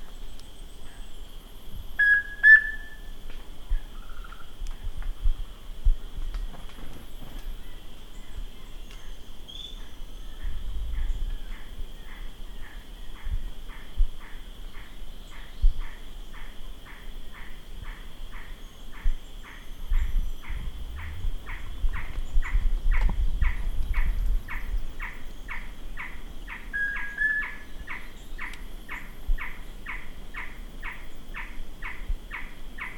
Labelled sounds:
Rufous-breasted Antthrush (Formicarius rufipectus)
- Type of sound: song